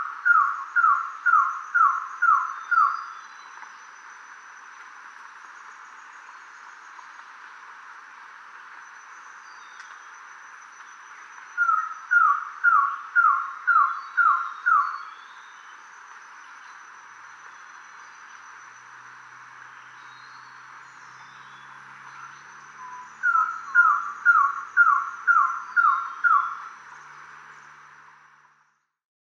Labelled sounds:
Red-headed Trogon (Harpactes erythrocephalus)
- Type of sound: song